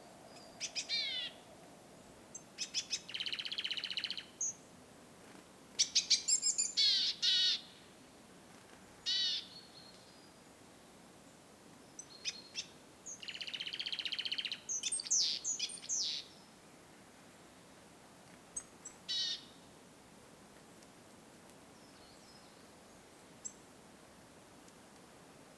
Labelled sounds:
Willow Tit (Poecile montanus)